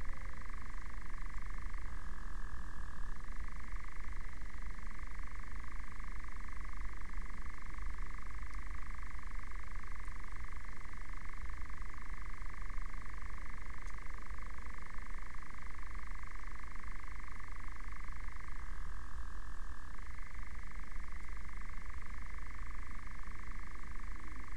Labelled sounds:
European Nightjar (Caprimulgus europaeus)
- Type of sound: song